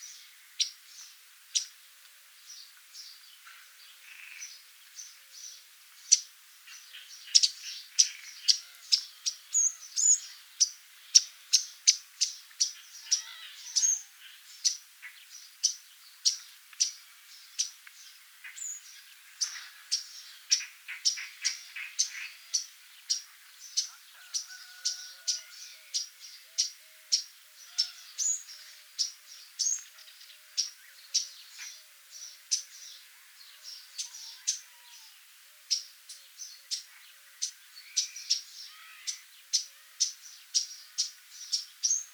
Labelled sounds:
Cetti's Warbler (Cettia cetti)